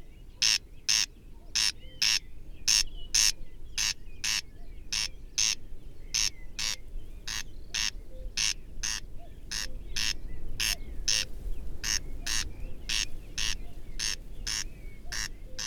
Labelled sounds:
Corn Crake (Crex crex)
- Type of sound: song